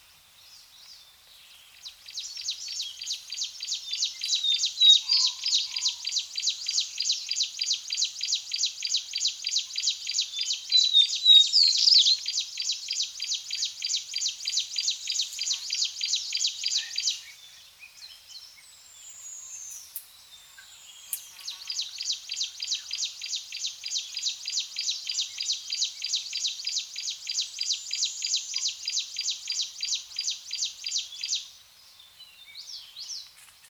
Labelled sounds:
Chinese Leaf Warbler (Phylloscopus yunnanensis)
- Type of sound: song